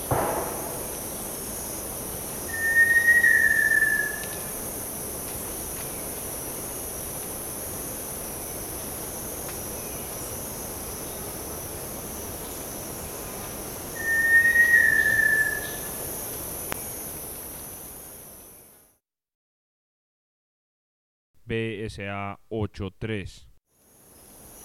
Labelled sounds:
Little Tinamou (Crypturellus soui)
- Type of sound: song